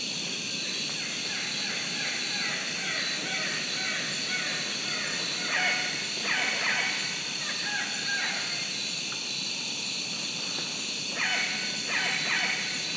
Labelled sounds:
Blue-backed Parrot (Tanygnathus sumatranus)